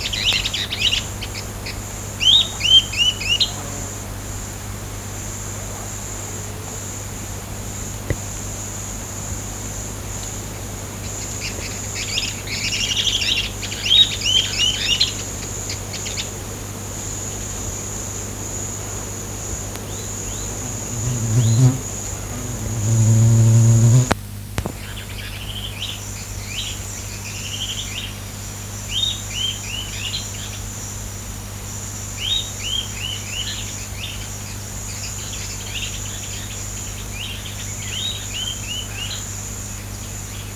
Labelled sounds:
Yungas Tyrannulet (Phyllomyias weedeni)
- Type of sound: song